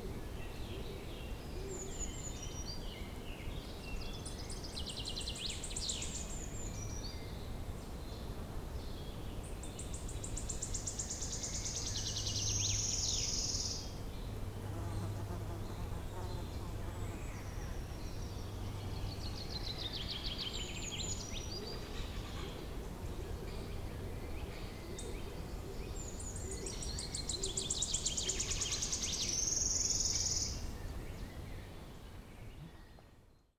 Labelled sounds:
Wood Warbler (Phylloscopus sibilatrix)
- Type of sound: song